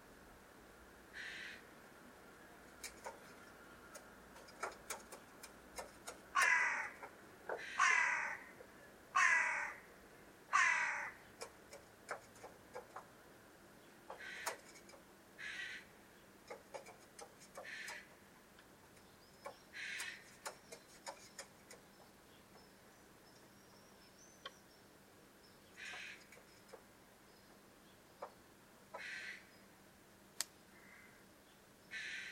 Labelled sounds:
Hooded Crow (Corvus cornix)
- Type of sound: call